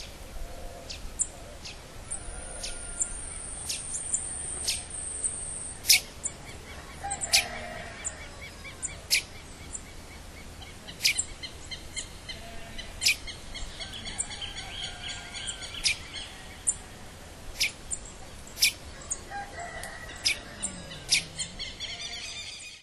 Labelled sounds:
Red Tanager (Piranga flava)
- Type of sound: call
- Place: Departamento de Salto - Río Arapey Chico- Pueblo Las Flores, Uruguay
- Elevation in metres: 90
- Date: 2018-06-30 08:00